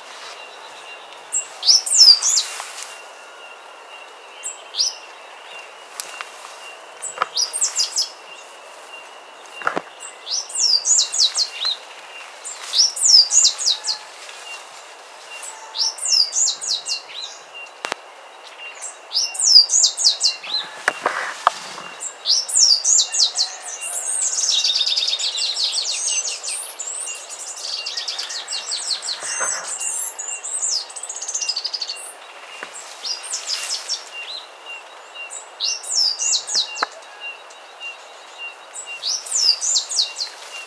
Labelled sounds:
Yellow-headed Brushfinch (Atlapetes flaviceps)
- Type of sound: song